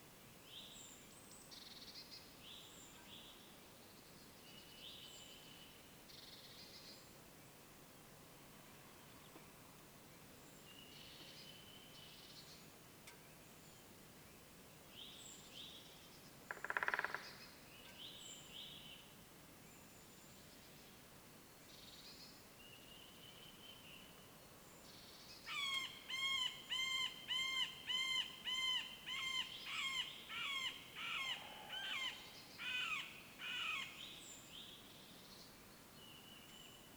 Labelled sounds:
Middle Spotted Woodpecker (Dendrocoptes medius)
- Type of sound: song